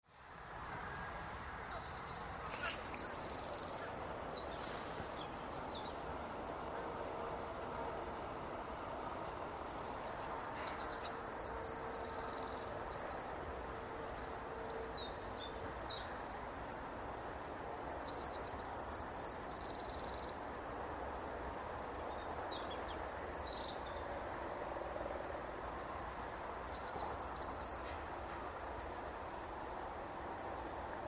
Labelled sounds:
Eurasian Wren (Troglodytes troglodytes)
- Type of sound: song
- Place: Sítio de Cabanas, São Vicente, Braga, Braga, Portugal
- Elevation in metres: 150
- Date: 2019-10-11 10:54